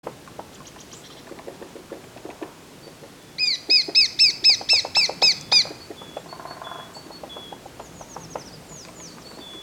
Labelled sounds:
Lesser Spotted Woodpecker (Dryobates minor)
- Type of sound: song
- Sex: male
- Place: Zvenigovsky District, Mari El Republic, Russian Federation
- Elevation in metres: 70
- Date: 2015-03-15 08:00